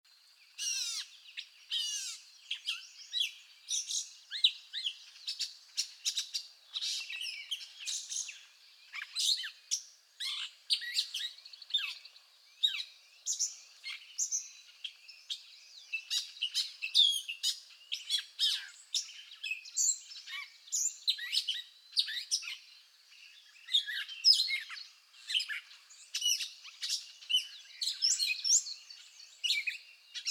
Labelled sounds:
Grey Catbird (Dumetella carolinensis)
- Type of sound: imitation, song
- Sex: male
- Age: adult
- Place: Tallgrass Prairie Preserve, Pawhuska, Oklahoma, United States
- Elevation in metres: 300
- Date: 2023-05-08 07:48
- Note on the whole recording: from an interior perch 10m up in a tree